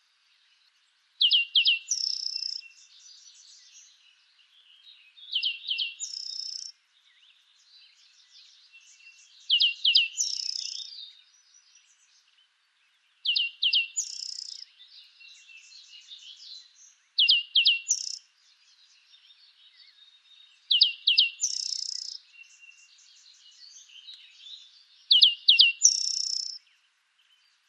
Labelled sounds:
Spotted Towhee (Pipilo maculatus)
- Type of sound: song